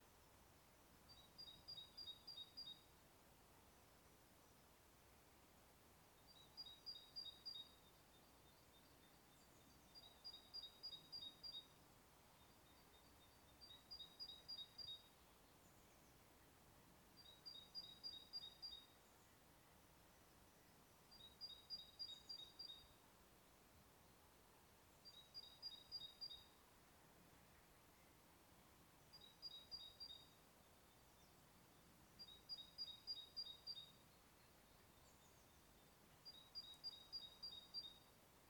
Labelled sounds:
Great Tit (Parus major)
- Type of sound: song
- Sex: male
- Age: adult
- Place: Pitsford Reservoir -- Scaldwell Bay, United Kingdom
- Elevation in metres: 100
- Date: 2021-01-27 12:30